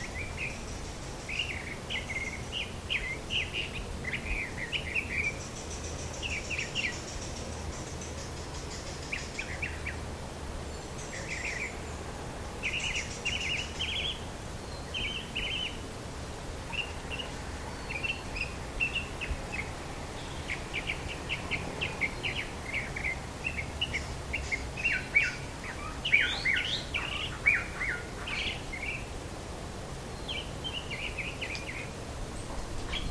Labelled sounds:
Tropical Mockingbird (Mimus gilvus)
- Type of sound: song